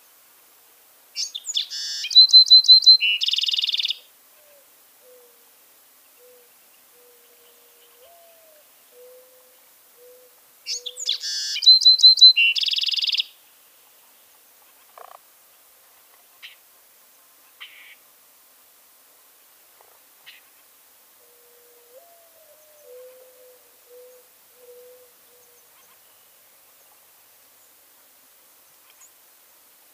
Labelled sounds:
Bewick's Wren (Thryomanes bewickii)